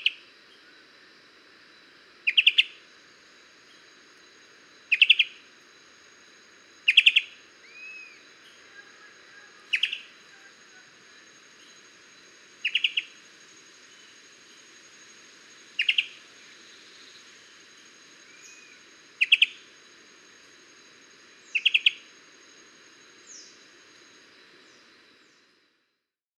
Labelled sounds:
Tooth-billed Tanager (Piranga lutea)
- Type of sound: call